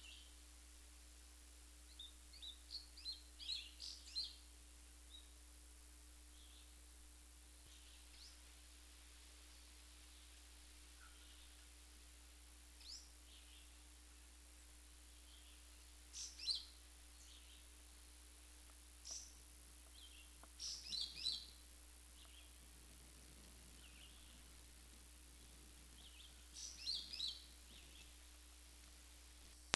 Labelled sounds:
Yellow-green Grosbeak (Caryothraustes canadensis)
- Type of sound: song